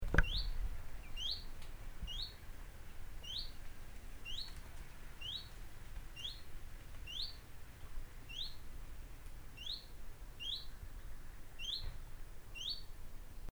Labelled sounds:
Common Chiffchaff (Phylloscopus collybita)
- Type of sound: call
- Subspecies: collybita
- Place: Pier Rd End (near Vidlin), Shetland Islands, Scotland, United Kingdom
- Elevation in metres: 20
- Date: 2022-09-23 10:00
- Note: Calls from bird in plantation, which is a breeding site; this sounds like one of the adults calling to its offspring (which called back)